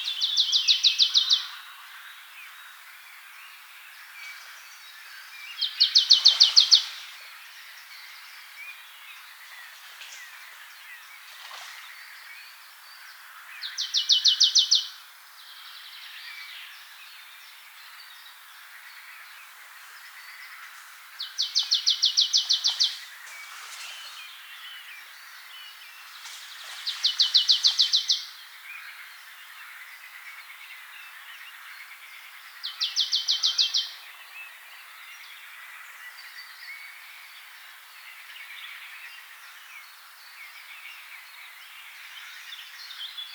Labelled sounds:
Marsh Tit (Poecile palustris)
- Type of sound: song